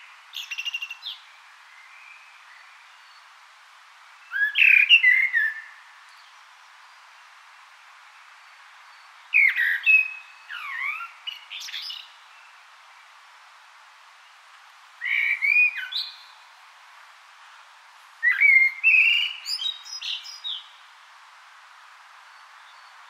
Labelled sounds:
Common Blackbird (Turdus merula)
- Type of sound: song